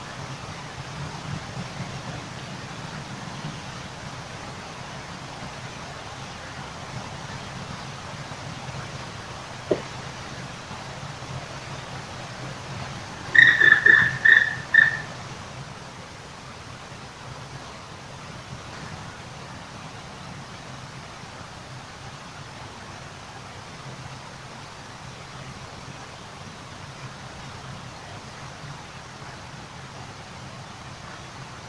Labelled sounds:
Black Woodpecker (Dryocopus martius)